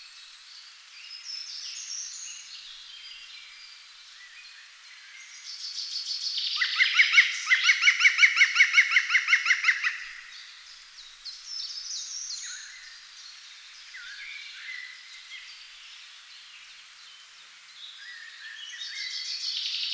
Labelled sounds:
European Green Woodpecker (Picus viridis)
- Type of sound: song